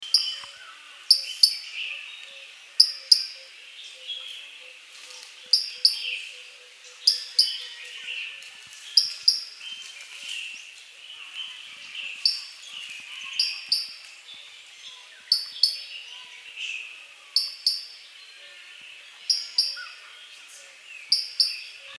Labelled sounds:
Green Malkoha (Ceuthmochares australis)
- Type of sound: call
- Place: Bishangari Forest, Lake Langano, Oromia, Ethiopia
- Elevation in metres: 1600
- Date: 2015-12-24